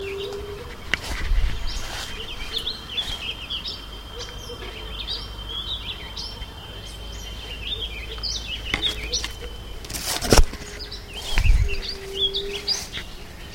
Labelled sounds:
Warbling Vireo (Vireo gilvus)
- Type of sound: song
- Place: Las Lajas, Izalco, Sonsonate. Área Natural Protegida Las Lajas, El Salvador
- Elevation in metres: 1043
- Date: 2013-05-01 07:30